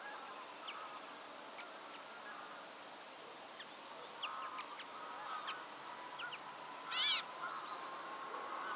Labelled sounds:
Brambling (Fringilla montifringilla)
- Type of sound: flight call
- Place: Essen, Antwerpen, Vlaanderen, Belgium
- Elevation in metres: 30
- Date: 2018-10-05 00:00